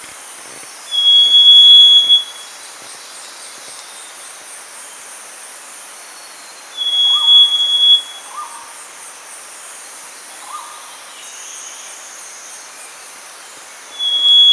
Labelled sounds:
Green Cochoa (Cochoa viridis)
- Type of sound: song
- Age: adult
- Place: Đạ M'Rong, Đam Rông, Lâm Đồng, Vietnam
- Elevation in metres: 1600
- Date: 2018-03-30 09:00
- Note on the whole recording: Immature male high up in tree. Along track through broadleaf evergreen forest near road DT 722